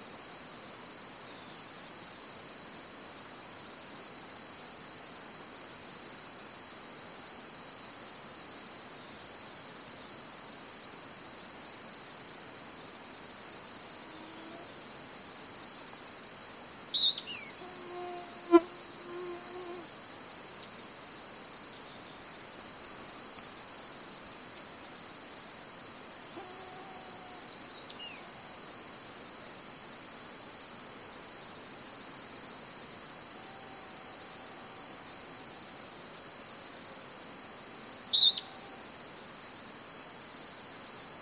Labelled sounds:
Greenish Elaenia (Myiopagis viridicata)